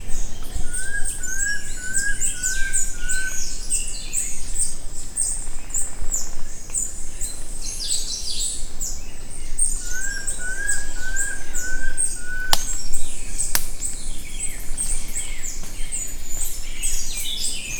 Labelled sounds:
Fasciated Antshrike (Cymbilaimus lineatus)
- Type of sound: song
- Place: Santa Fé, Provincia de Veraguas, Panama
- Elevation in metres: 600
- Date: 2019-02-22 08:48